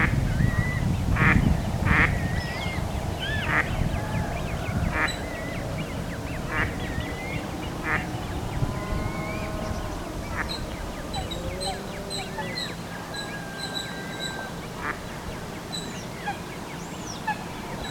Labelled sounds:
Mallard (Anas platyrhynchos)
- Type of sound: alarm call